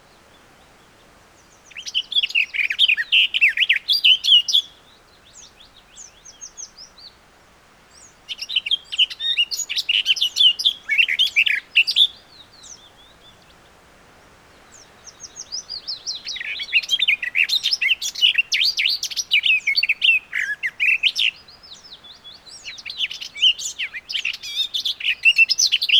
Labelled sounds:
Garden Warbler (Sylvia borin)